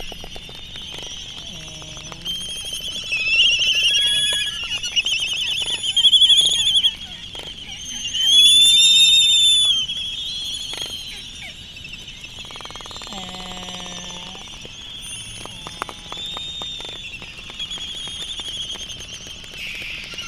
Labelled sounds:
Laysan Albatross (Phoebastria immutabilis)